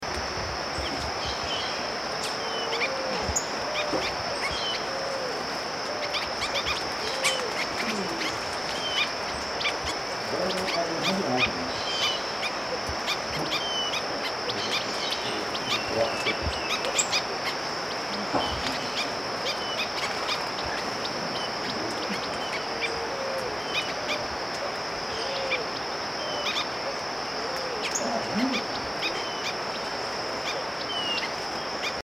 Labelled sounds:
Blue-naped Chlorophonia (Chlorophonia cyanea)
- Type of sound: call
- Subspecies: cyanea
- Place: Santo Antônio do Pinhal, São Paulo, Brazil
- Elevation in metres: 1100
- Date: 2020-05-14 07:00